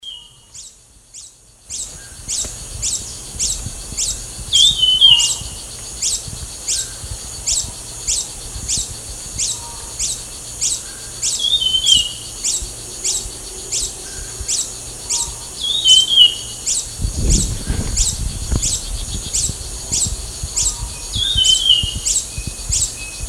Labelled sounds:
Long-billed Hermit (Phaethornis longirostris)
- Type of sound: song
- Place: La Selva Biological Station, Sarapiqui, Heredia, Costa Rica
- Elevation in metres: 150
- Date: 2010-05-21 14:22